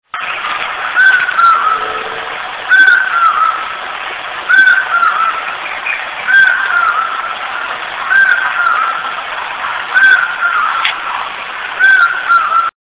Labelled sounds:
Laughing Falcon (Herpetotheres cachinnans)
- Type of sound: song
- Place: Goiânia, Goiás., Brazil
- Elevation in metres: 720
- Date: 2008-03-19 18:20